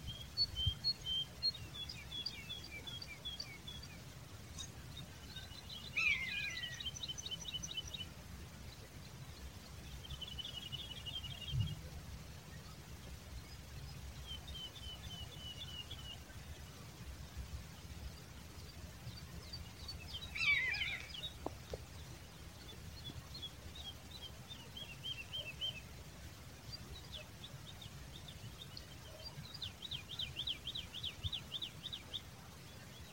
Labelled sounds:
Woodlark (Lullula arborea)
- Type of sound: song